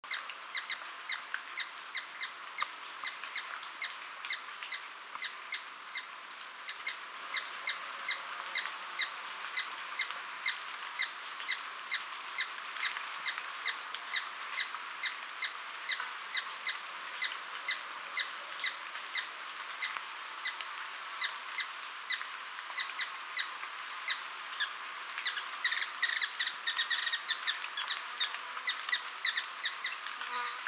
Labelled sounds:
Fiery-throated Hummingbird (Panterpe insignis)
- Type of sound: call
- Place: Poás Volcano, Provincia de Alajuela, Costa Rica
- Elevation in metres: 2600
- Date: 2016-11-29 07:24